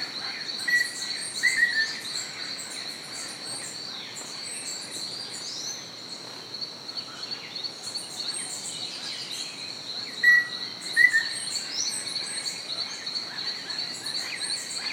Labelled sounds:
Black-faced Antthrush (Formicarius analis)
- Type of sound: song